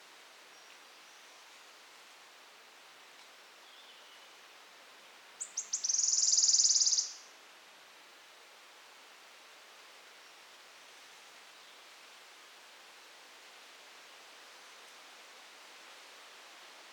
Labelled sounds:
Wood Warbler (Phylloscopus sibilatrix)
- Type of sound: song
- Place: Arrondissement de Pithiviers (near Courcy-aux-Loges), Loiret, Centre-Val de Loire, France
- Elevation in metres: 140
- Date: 2022-05-27 10:00